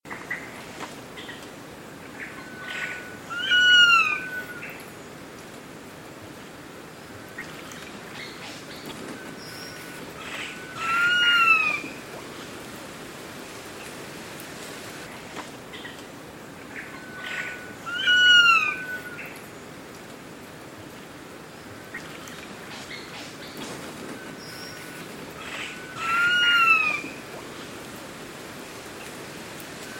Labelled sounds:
Sunbittern (Eurypyga helias)
- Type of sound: song
- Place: Los Llanos, Apure, Venezuela
- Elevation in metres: 90
- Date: 2010-04-12 00:00